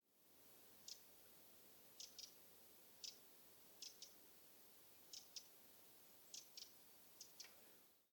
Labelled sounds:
Eurasian Wren (Troglodytes troglodytes)
- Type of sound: alarm call, call
- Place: Hernar, Øygarden, Vestland, Norway
- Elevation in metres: 10
- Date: 2020-10-15 11:30